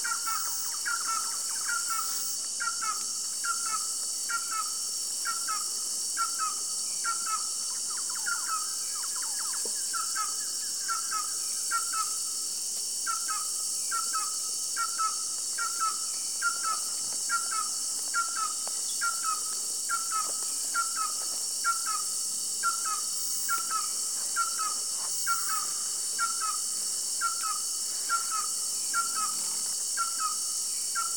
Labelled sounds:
Chestnut-headed Crake (Rufirallus castaneiceps)
- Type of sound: song